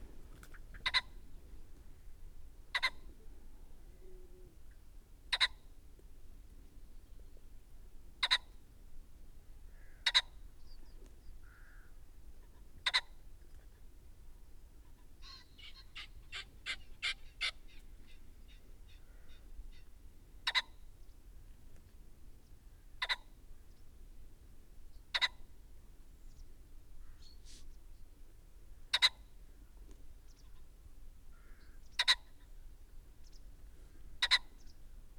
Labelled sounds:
Common Pheasant (Phasianus colchicus)
- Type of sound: call
- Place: Ryedale District, (near West Lutton)North Yorkshire, England, United Kingdom
- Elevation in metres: 100
- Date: 2019-12-01 07:51